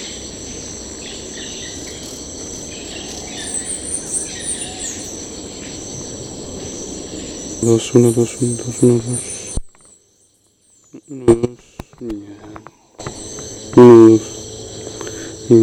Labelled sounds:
Band-tailed Barbthroat (Threnetes ruckeri)
- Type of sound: song